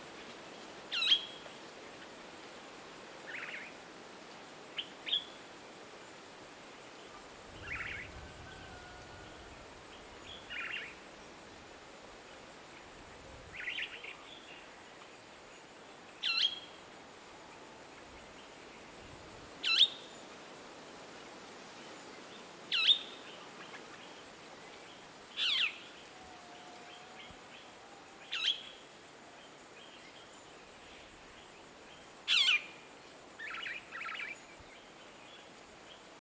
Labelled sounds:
Lesser Blue-eared Starling (Lamprotornis chloropterus)
- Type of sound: song